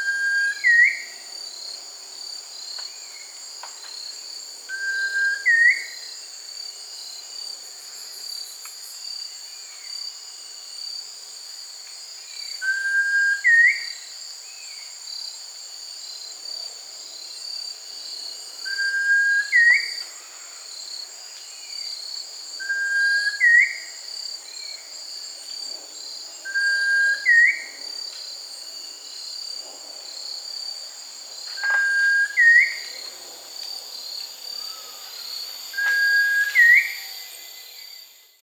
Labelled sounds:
Large Wren-Babbler (Turdinus macrodactylus)
- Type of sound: subsong